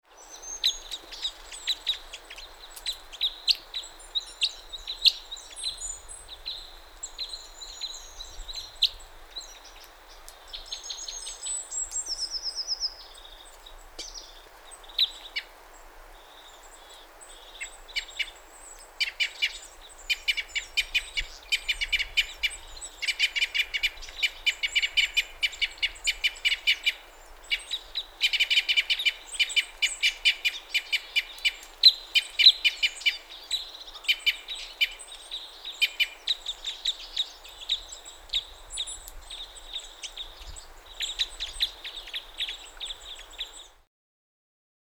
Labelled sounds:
Red Crossbill (Loxia curvirostra)
- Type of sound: call, flight call
- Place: Gmina Lipowiec Kościelny, mławski, mazowieckie, Poland
- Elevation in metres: 170
- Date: 2017-02-26 10:00
- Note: Flight calls of type B and X, excitement call and song of type X. In the larch woods